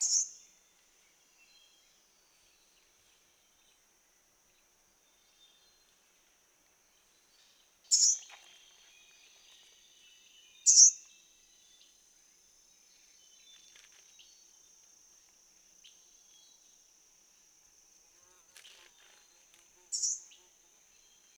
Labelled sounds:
Golden-browed Warbler (Basileuterus belli)